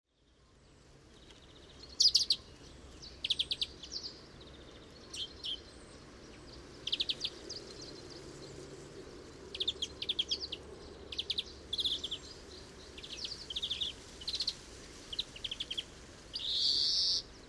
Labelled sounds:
European Greenfinch (Chloris chloris)
- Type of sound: song
- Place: Tenerife (near Los Silos), Santa Cruz de Tenerife, Canarias, Spain
- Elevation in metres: 1000
- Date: 2020-02-19 09:00